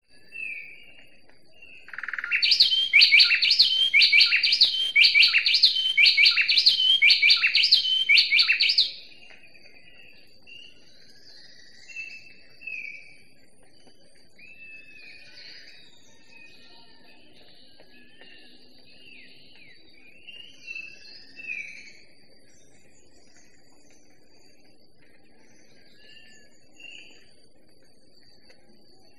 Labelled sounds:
Bay Wren (Cantorchilus nigricapillus)
- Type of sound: song
- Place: Mindo, Pichincha, Ecuador
- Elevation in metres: 1200
- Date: 2013-02-01 08:00